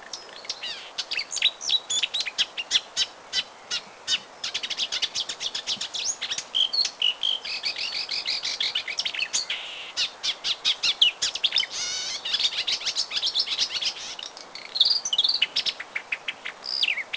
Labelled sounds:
Marsh Warbler (Acrocephalus palustris)
- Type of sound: song